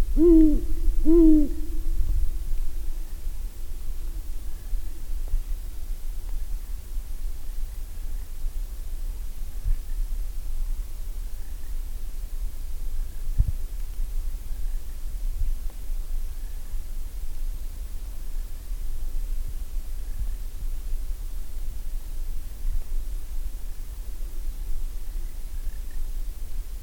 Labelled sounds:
Great Horned Owl (Bubo virginianus)
- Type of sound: song